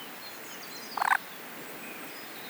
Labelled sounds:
Common Moorhen (Gallinula chloropus)
- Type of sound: call
- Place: Gif-sur-Yvette, Essonne, Île-de-France, France
- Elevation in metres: 70
- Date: 2020-03-01 19:30